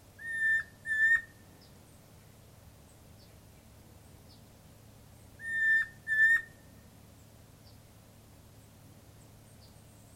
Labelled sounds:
Rufous-faced Antpitta (Grallaria erythrotis)
- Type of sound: song